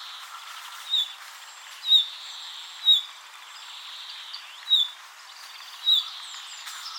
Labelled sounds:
Common Chaffinch (Fringilla coelebs)
- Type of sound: call
- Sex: male
- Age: adult
- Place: Ervedal, Avis, Portalegre, Portugal
- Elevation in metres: 200
- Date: 2024-03-22 08:30